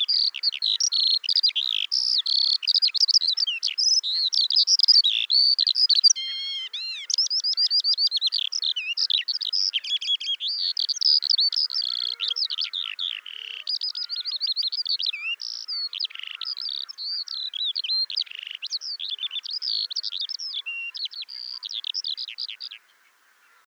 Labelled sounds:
Eurasian Skylark (Alauda arvensis)
- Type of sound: song